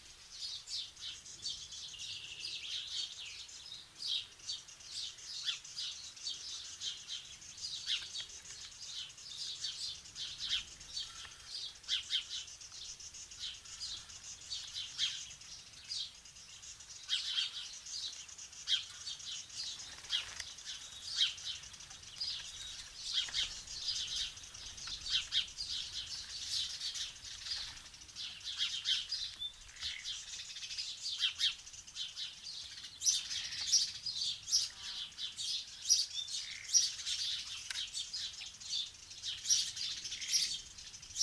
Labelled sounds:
House Sparrow (Passer domesticus)